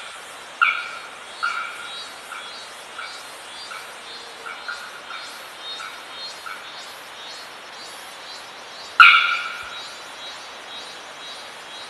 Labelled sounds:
Bearded Bellbird (Procnias averano)